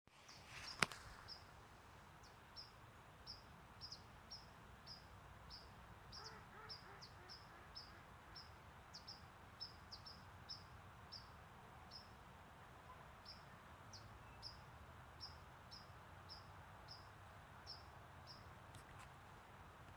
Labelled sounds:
White-throated Sparrow (Zonotrichia albicollis)
- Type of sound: call
- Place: Saanich (near Victoria), Capital, British Columbia, Canada
- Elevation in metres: 20
- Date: 2017-02-16 18:00
- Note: Calling with Golden-Crowned sparrow,Good comparison